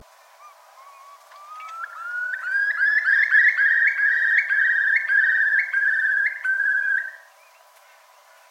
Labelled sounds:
Eurasian Curlew (Numenius arquata)
- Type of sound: call, song
- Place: TISNES, TROMSOE, Norway
- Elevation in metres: 10
- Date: 2017-05-03 12:30
- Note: Telinga stereo H5